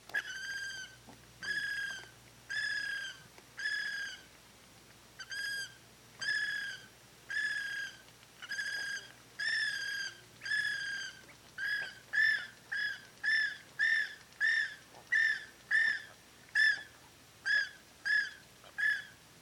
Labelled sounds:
Andean Gull (Chroicocephalus serranus)
- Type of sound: alarm call
- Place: Laguna de Huancar, Abra Pampa, Jujuy, Argentina
- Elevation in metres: 3500
- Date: 2016-09-30 09:30